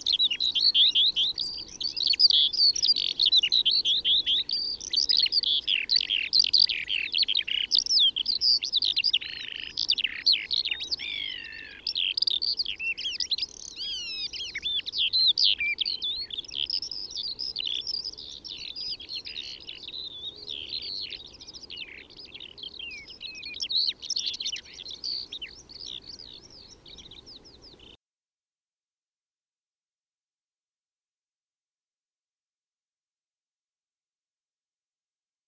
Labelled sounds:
Eurasian Skylark (Alauda arvensis)
- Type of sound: song